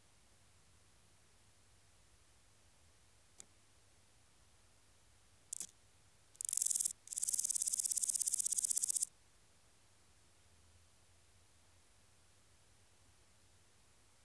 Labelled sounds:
Woodland Grasshopper (Omocestus rufipes)
- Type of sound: calling song